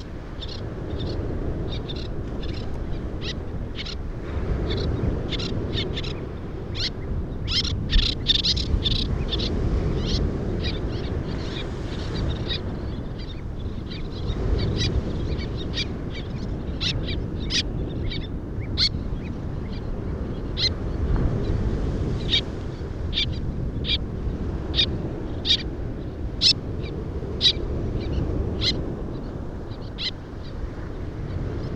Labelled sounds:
Little Tern (Sternula albifrons)
- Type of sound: call